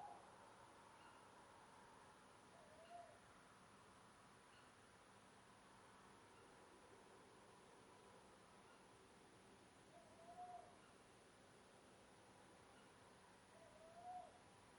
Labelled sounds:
Tawny Owl (Strix aluco)